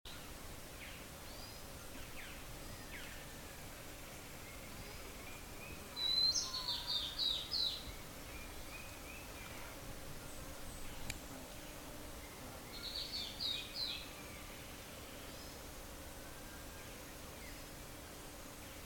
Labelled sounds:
Black-throated Antbird (Myrmophylax atrothorax)
- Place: PNN Chiribiquete, cunaré- Amú, Colombia
- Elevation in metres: 350
- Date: 2001-01-02